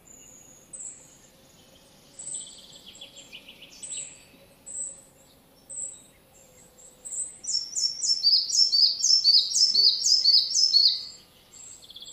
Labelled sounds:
Red-breasted Flycatcher (Ficedula parva)
- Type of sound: song